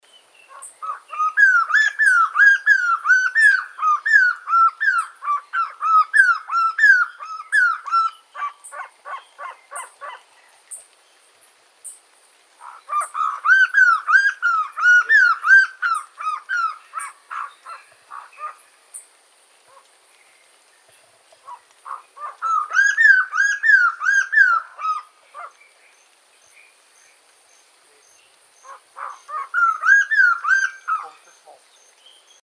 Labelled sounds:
Brown Mesite (Mesitornis unicolor)
- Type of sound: song
- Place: Maroantsetra, Toamasina, Madagascar
- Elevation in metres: 160
- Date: 2012-10-30